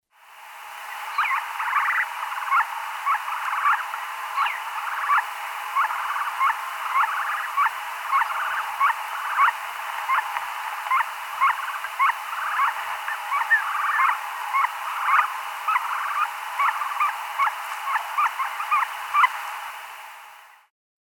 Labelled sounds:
Rufous-bellied Seedsnipe (Attagis gayi)
- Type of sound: alarm call, alarm calls
- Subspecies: latreillii
- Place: Napo: antennas above Papallacta Pass, Ecuador
- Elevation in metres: 4400
- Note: Moore et al. 2013: Bird Sounds of Ecuador DVD 2 birds on the ground